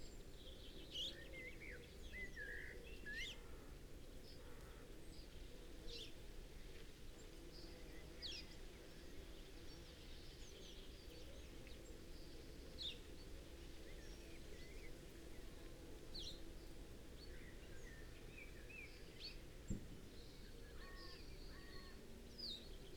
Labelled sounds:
Willow Warbler (Phylloscopus trochilus)